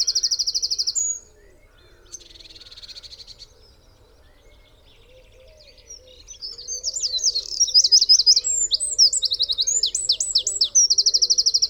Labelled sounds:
Eurasian Wren (Troglodytes troglodytes)
- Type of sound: song